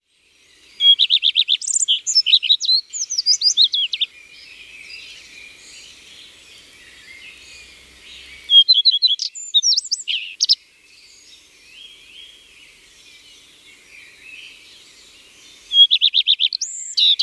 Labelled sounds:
Common Redstart (Phoenicurus phoenicurus)
- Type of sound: song
- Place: Genève, Genève, Genève, Switzerland
- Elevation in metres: 380
- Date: 1995-06-07 05:00